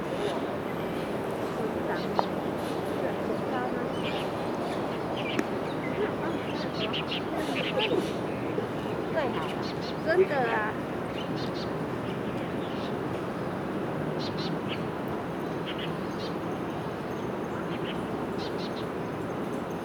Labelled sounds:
Eurasian Tree Sparrow (Passer montanus)
- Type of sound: call